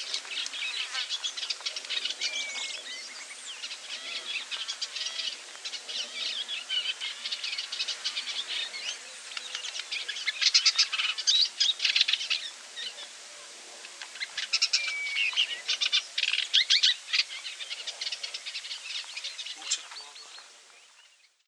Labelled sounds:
Sykes's Warbler (Iduna rama)
- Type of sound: song